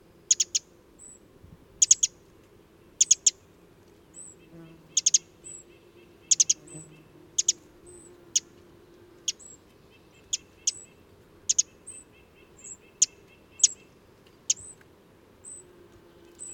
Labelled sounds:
Pacific Wren (Troglodytes pacificus)
- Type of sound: call